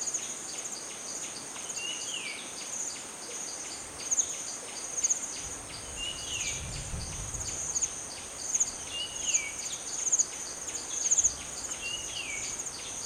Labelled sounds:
Puff-throated Babbler (Pellorneum ruficeps)
- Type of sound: call